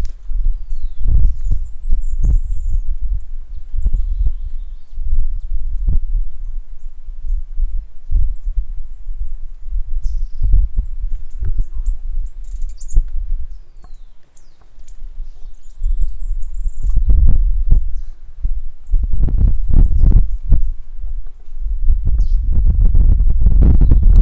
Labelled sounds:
Mountain Wren (Troglodytes solstitialis)